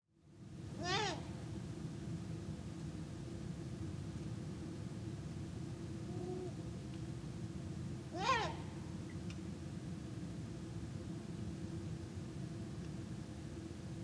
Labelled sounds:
Eurasian Eagle-Owl (Bubo bubo)
- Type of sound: call
- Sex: female
- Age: adult
- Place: Cordes-sur-Ciel, Tarn, Occitanie, France
- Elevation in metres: 280
- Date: 2022-12-10 02:10